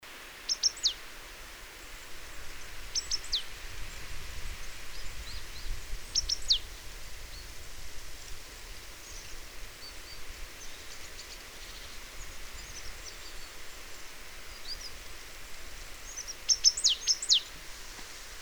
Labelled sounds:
Great Tit (Parus major)
- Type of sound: alarm call
- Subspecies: major
- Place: Poland Kruklanki (near Gmina Kruklanki), Giżycko County, Warminsko-Mazurskie, Poland
- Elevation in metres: 170
- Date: 2013-03-01 16:10